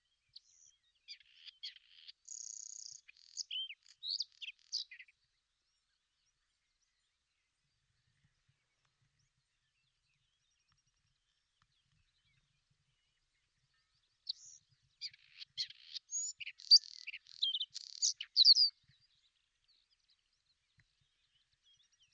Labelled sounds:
Bluethroat (Luscinia svecica)
- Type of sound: song